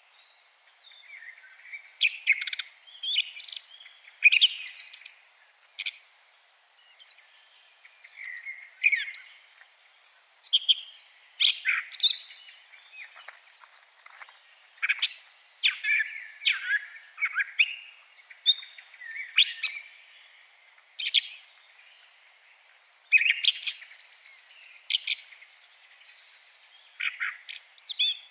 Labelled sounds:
Song Thrush (Turdus philomelos)